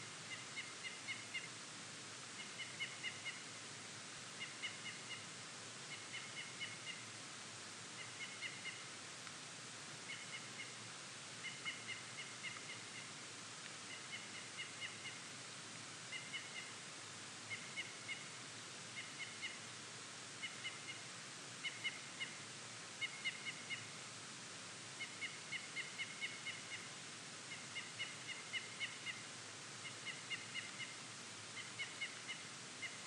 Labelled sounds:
Red Crossbill (Loxia curvirostra)
- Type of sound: excitement call